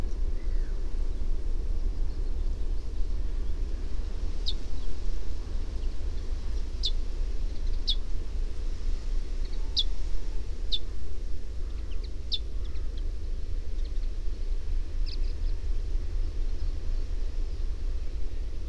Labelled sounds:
Common Linnet (Linaria cannabina)
- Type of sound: call, flight call
- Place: Tacumshin Lake (East End), County Wexford, Ireland
- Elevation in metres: 0
- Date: 2023-06-03 21:00